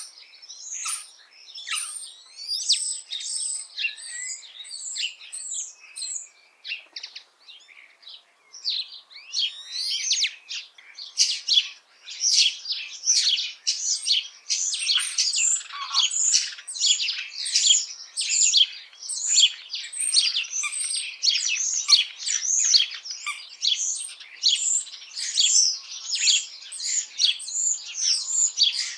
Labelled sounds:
Common Starling (Sturnus vulgaris)